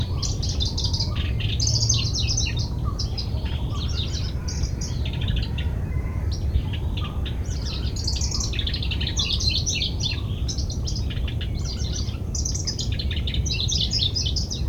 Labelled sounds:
Styan's Grasshopper Warbler (Helopsaltes pleskei)
- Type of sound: song
- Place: Hong Kong, New Territories, China
- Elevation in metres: 0
- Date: 2012-04-20 08:00